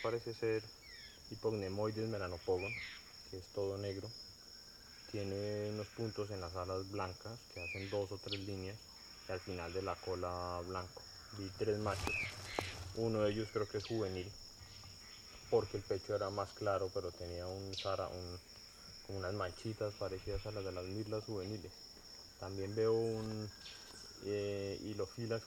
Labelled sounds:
Black-chinned Antbird (Hypocnemoides melanopogon)